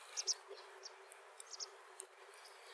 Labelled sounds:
White Wagtail (Motacilla alba)
- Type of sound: flight call
- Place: Bobingen / Schwettinger -in Bayern, Germany
- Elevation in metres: 516
- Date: 2018-10-08
- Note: in a smaller forest... [and way back home ...on farmlands] -- by walk of me {moved with my rollator} ... now-time/day: Monday 08.10.2018--??O'clock.MEZ place: (( KUSApoleWOIDmitTEbisWertacAue-Pole-S-25 )) . here:... now at farmlands .. on my way back home. ... [month10!!-year2018-walks-µ] .... all birds of this 08.Octob.18 walking tour see here . ..... Plus some other walks in this wood area in October 2018..see here